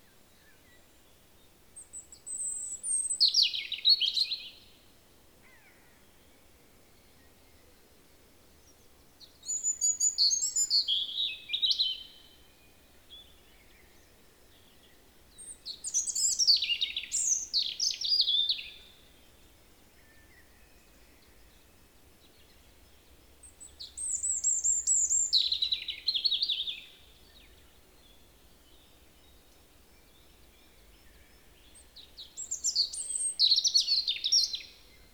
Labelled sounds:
European Robin (Erithacus rubecula)
- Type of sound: song